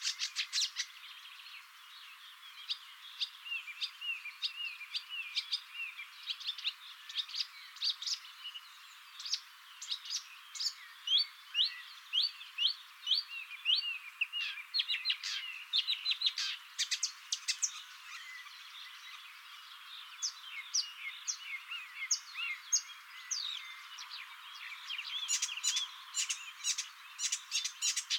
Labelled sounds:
Marsh Warbler (Acrocephalus palustris)
- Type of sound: song